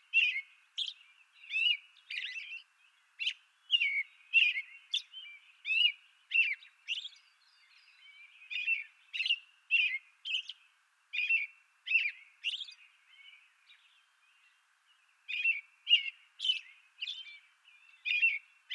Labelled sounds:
American Robin (Turdus migratorius)
- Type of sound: dawn song